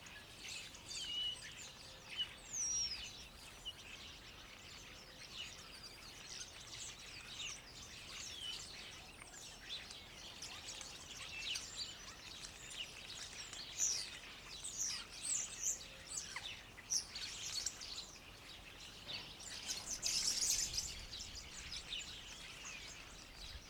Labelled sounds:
Common Starling (Sturnus vulgaris)
- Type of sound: call